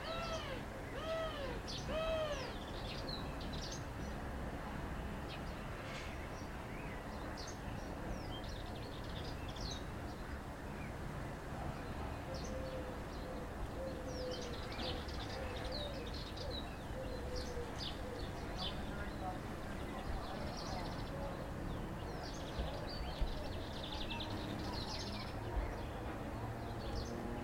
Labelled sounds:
Sardinian Warbler (Curruca melanocephala)
- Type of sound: song